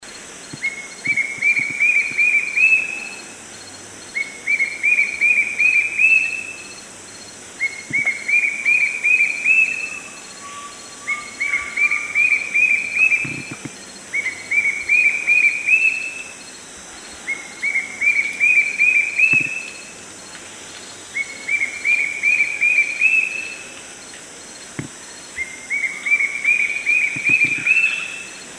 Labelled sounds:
Bright-rumped Attila (Attila spadiceus)
- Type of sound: canto
- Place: Sítio do Seu Esdras - M. Direita, Porto Velho-RO, Rondônia, Brazil
- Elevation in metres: 90
- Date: 2013-12-11 08:10
- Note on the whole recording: habitat:Amazônia - Terra Firme; recorder:Sony; microphone:Sennheiser ME-066; volume setting:automático; weather:Ensolarado